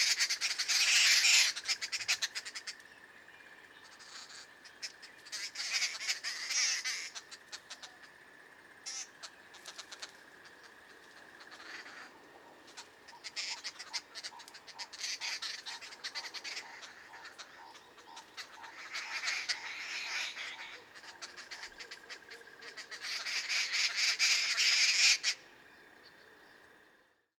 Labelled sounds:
Arrow-marked Babbler (Turdoides jardineii)
- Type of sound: call